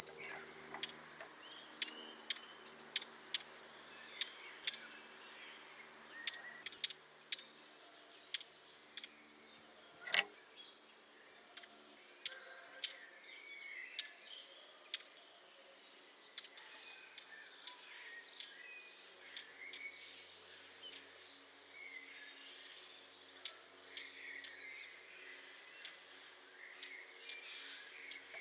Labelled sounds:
Eurasian Blackcap (Sylvia atricapilla)
- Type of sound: call
- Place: Raizeux, Yvelines, Île-de-France, France
- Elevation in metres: 130
- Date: 2020-06-10 13:00